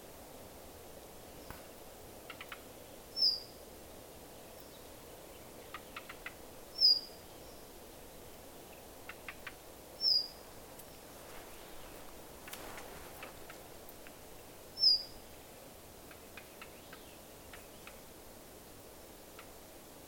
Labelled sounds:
Island Thrush (Turdus poliocephalus)
- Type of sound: call